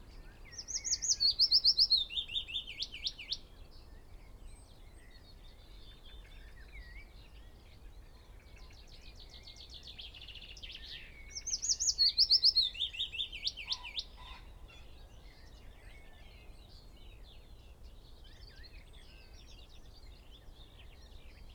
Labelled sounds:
Willow Warbler (Phylloscopus trochilus)
- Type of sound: song